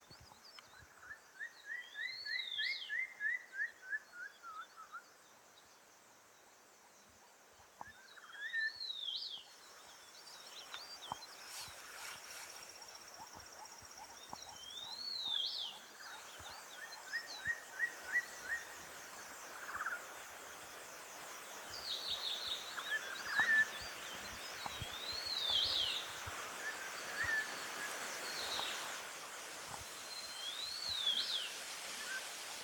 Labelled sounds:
Chestnut-hooded Laughingthrush (Pterorhinus treacheri)
- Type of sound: song
- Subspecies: treacheri
- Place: Gunung Alab Resort, Crocker Range NP, Sabah, Borneo, Malaysia
- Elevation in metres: 1800
- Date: 2009-07-07 08:45